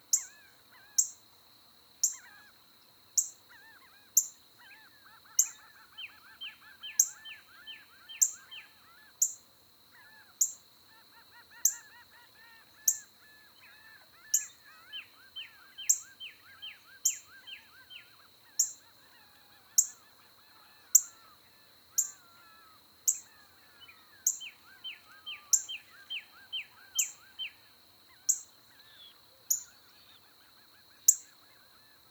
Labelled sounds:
Northern Cardinal (Cardinalis cardinalis)